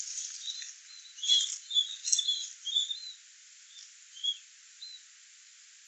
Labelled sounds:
Scaly-breasted Munia (Lonchura punctulata)
- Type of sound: call
- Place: Finca Las Flores, Cotorro, Cuba
- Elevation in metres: 110
- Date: 2019-09-10 19:20